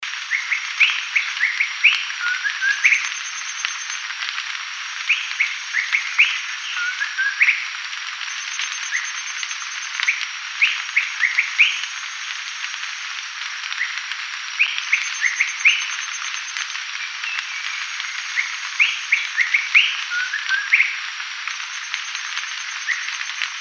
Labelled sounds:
Philippine Fairy-bluebird (Irena cyanogastra)
- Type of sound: song
- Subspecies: ellae
- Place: Trail to plateau, Samar National Park HQ, Eastern Visayas, Philippines
- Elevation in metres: 260
- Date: 2020-02-23 07:34
- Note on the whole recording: Thanks to Rob Hutchinson for confirming the ID